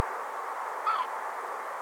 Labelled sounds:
Eurasian Bittern (Botaurus stellaris)
- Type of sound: flight call
- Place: Maarn, Utrechtse Heuvelrug, Utrecht, Netherlands
- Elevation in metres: 10
- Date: 2018-03-26 21:30
- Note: Recorder runs all night to record nocturnal migrants